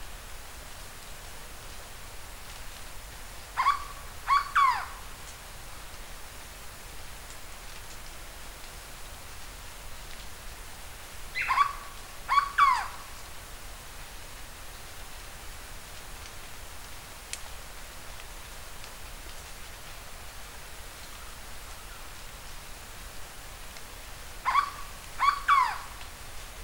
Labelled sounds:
Hooded Berryeater (Carpornis cucullata)